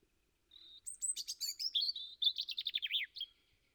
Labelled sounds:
European Robin (Erithacus rubecula)
- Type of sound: imitation, song
- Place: Arrondissement de Cahors (near Villesèque), Lot, Occitanie, France
- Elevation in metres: 240
- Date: 2024-04-14 06:30